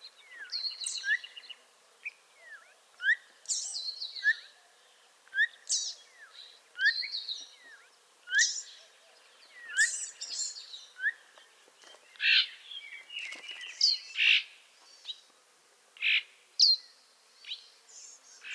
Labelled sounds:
Phainopepla (Phainopepla nitens)